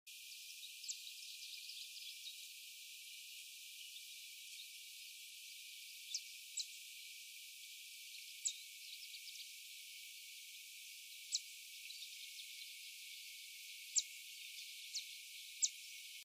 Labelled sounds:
Zitting Cisticola (Cisticola juncidis)
- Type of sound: call
- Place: corredor del guadaíra, sevilla, andalucía, Spain
- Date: 2015-10-04